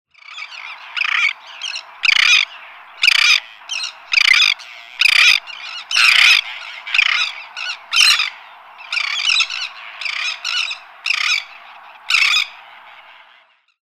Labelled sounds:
Elegant Tern (Thalasseus elegans)
- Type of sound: flight call
- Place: Bolsa Chica Ecological Preserve, Huntington Beach, Orange County, California, United States
- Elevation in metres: 0
- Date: 2015-04-07 06:58
- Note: terns near colony